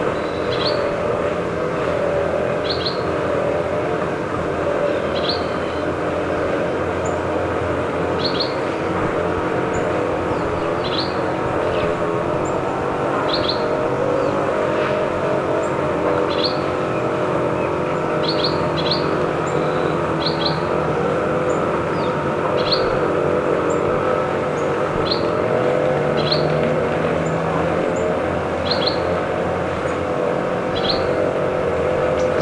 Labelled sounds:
Yellow-throated Euphonia (Euphonia hirundinacea)
- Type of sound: call